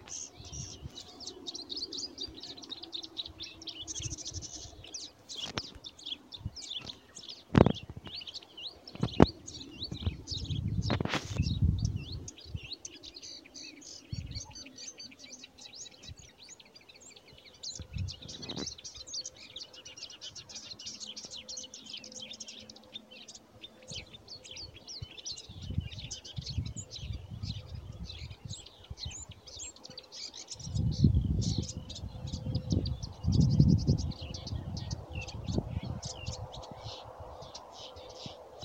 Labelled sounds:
Marsh Warbler (Acrocephalus palustris)
- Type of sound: song